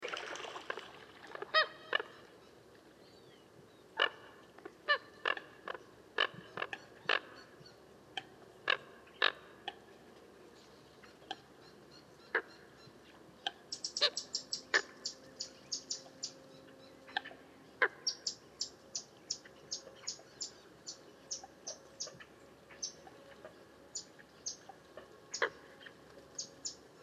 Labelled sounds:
American Coot (Fulica americana)
- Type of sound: call
- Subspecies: americana
- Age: adult
- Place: San Bernardino National Wildlife Refuge, Cochise County, Arizona, United States
- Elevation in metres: 1100
- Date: 2020-09-30 13:30
- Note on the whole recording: both swimming, one bird driving the other out of a "territory", the bird being driven out calling more, including the first loud call